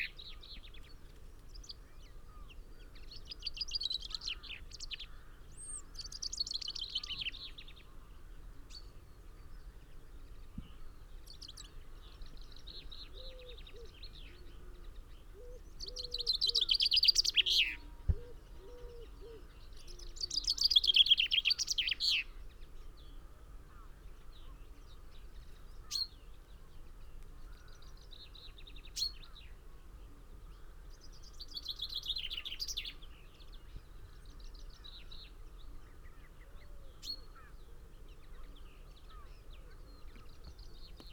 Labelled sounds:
Common Chaffinch (Fringilla coelebs)